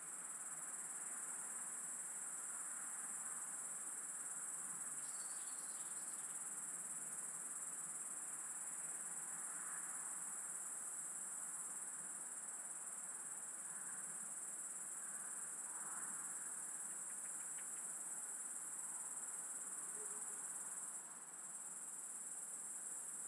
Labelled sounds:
Common Blackbird (Turdus merula)
- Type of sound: call